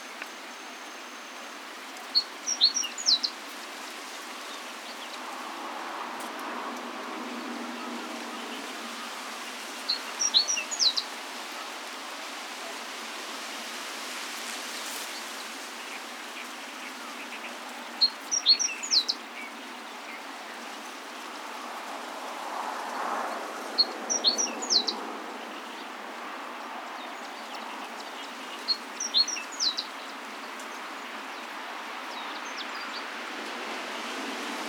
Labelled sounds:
Japanese Reed Bunting (Emberiza yessoensis)
- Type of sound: song